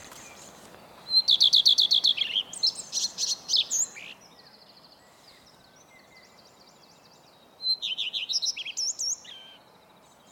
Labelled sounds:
Common Redstart (Phoenicurus phoenicurus)
- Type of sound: call, song
- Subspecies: phoenicurus
- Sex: male
- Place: Riehen, Basel-Stadt, Basel-Stadt, Switzerland
- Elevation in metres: 360
- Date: 2021-05-26 07:00